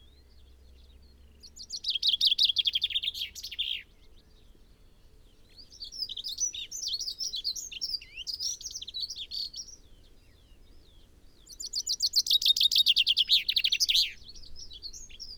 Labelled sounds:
Common Chaffinch (Fringilla coelebs)
- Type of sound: song